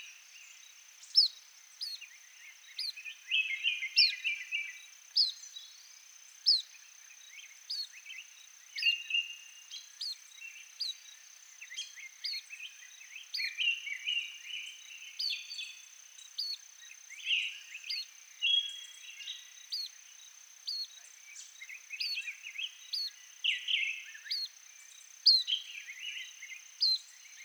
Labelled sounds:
Yellow-bellied Flycatcher (Empidonax flaviventris)
- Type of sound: call